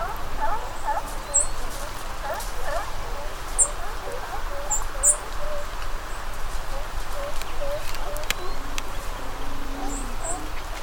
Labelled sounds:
White-crowned Sparrow (Zonotrichia leucophrys)
- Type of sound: flight call